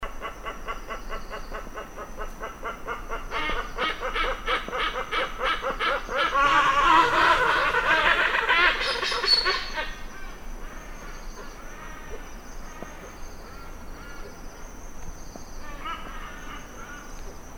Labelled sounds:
Silvery-cheeked Hornbill (Bycanistes brevis)
- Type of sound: call
- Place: Wondo Genet lowlands, Ethiopia
- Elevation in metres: 1950
- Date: 2011-11-14 08:00